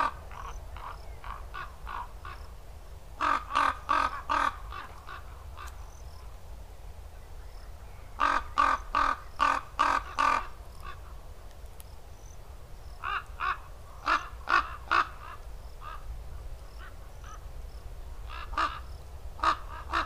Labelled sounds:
Northern Raven (Corvus corax)